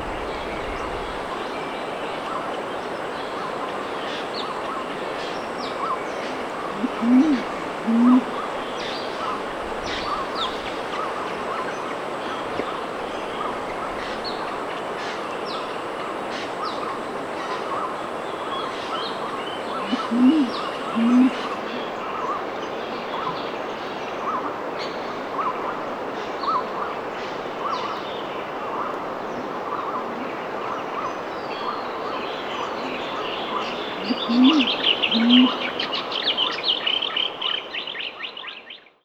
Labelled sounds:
Mountain Imperial Pigeon (Ducula badia)
- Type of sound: song